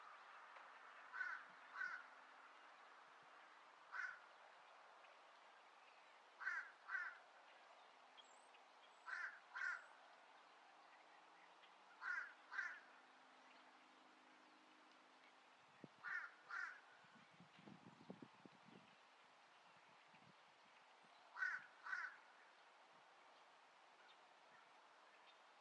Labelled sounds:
Fish Crow (Corvus ossifragus)
- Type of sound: call
- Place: Chesapeake, Virginia, United States
- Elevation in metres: 10
- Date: 2018-12-25 08:45
- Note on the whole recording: Singing from telephone wire above road. Mostly sunny with light winds. High pass filter for road noise and wind